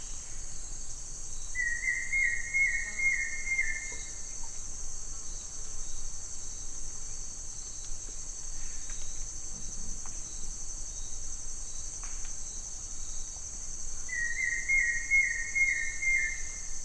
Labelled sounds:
White-shouldered Antbird (Percnostola melanoceps)
- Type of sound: song
- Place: Sani Lodge, Sucumbíos, Ecuador
- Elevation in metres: 240
- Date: 2022-07-23 06:00